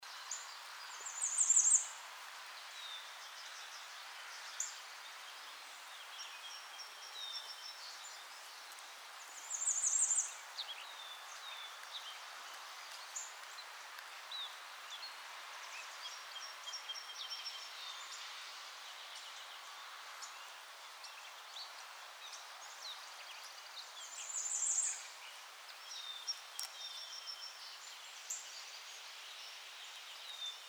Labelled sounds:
Bay-breasted Warbler (Setophaga castanea)
- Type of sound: song
- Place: Ithaca, Tompkins County, New York, United States
- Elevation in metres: 280
- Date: 2014-05-10 09:30
- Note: Natural song from unseen migrant in deciduous woodland edge near sports complex